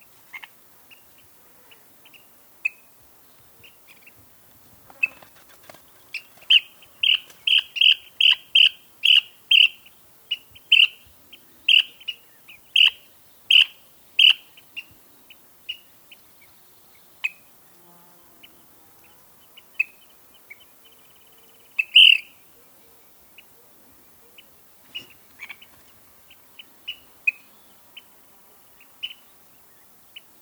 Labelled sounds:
Ash-throated Flycatcher (Myiarchus cinerascens)
- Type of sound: call